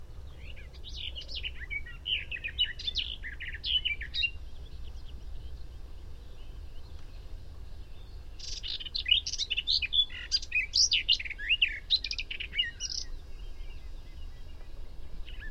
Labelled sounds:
Garden Warbler (Sylvia borin)
- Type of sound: song
- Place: Frossay, Loire-Atlantique, Pays de la Loire, France
- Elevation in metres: 0
- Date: 2017-06-04 09:00